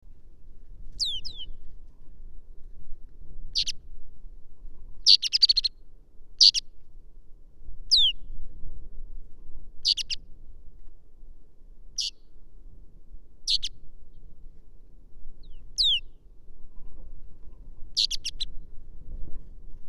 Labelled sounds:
Snow Bunting (Plectrophenax nivalis)
- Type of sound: alarm call
- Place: Ny-Ålesund, Svalbard, Norway
- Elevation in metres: 10
- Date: 2007-07-13